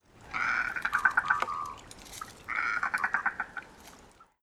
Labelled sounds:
Common Merganser (Mergus merganser)
- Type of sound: song
- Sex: male
- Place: Fårskäret, Nordmaling Municipality, Västerbottens län, Sweden
- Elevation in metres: 0
- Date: 2021-04-27 07:00